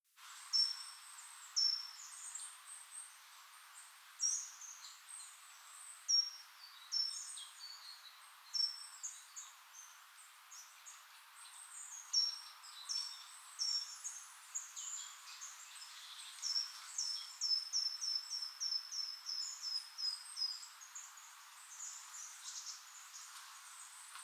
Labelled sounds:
Short-toed Treecreeper (Certhia brachydactyla)
- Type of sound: call
- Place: Ulvshale Skov, Møn, Denmark
- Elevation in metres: 2
- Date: 2022-11-08 09:41
- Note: This is a modification of original recording done to eliminater some background noise. High Pass ->1000 Hz” and volume increased. Thanks to Louis A. Hansen for help editing file. Short-toed Treecreeper is not common at the island Møn, but there have been more records in the recent years. There were at least two individuals in the area (only one in this recording) at the time of this recording